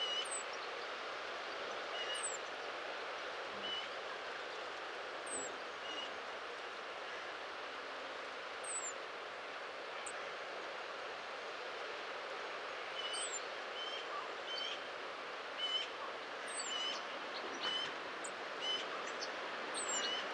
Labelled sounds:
Cirl Bunting (Emberiza cirlus)
- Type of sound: call
- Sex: male
- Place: Camping Le Paradis (near Le Croisic), Loire-Atlantique, Pays de la Loire, France
- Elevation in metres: 10
- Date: 2022-04-14 18:30
- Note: Ziii and zip calls